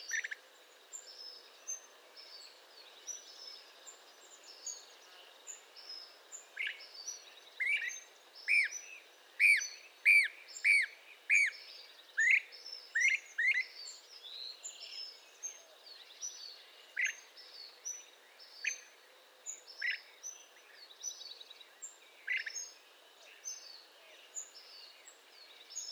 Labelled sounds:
Brown-crested Flycatcher (Myiarchus tyrannulus)